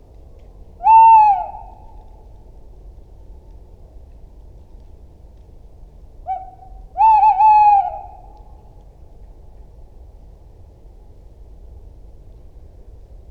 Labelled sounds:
Tawny Owl (Strix aluco)
- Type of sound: song